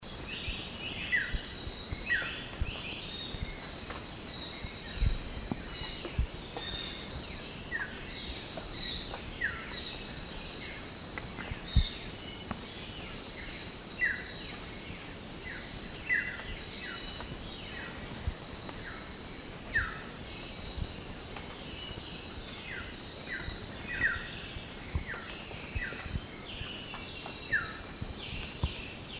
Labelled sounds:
Scarlet-rumped Cacique (Cacicus microrhynchus)
- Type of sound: call
- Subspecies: pacificus
- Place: 2.7km E Alto Tambo, Esmeraldas, Ecuador
- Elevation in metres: 890
- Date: 1997-07-29 06:20
- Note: Natural calls of an unseen bird in cloudforest